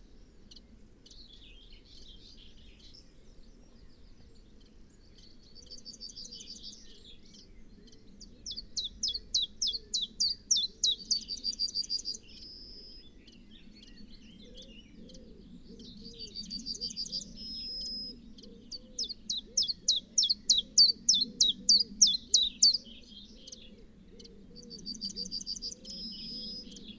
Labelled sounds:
Common Chiffchaff (Phylloscopus collybita)
- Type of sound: call